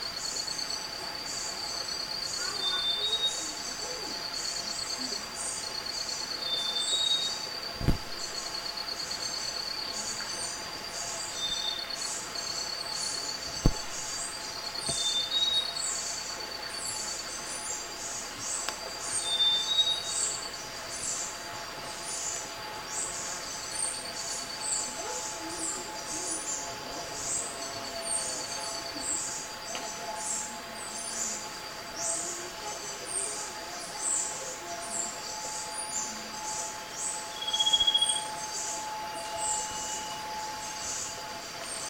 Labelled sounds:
Slaty-backed Nightingale-Thrush (Catharus fuscater)
- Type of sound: song